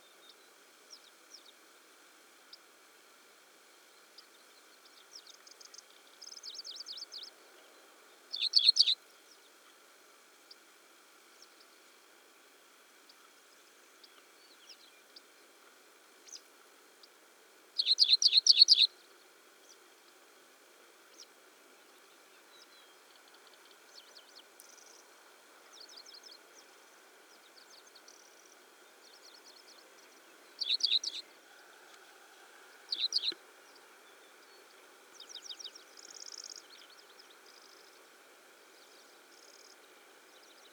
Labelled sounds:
Richard's Pipit (Anthus richardi)
- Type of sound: song